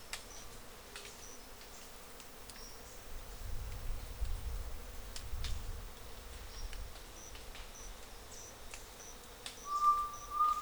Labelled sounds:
Undulated Tinamou (Crypturellus undulatus)
- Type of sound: song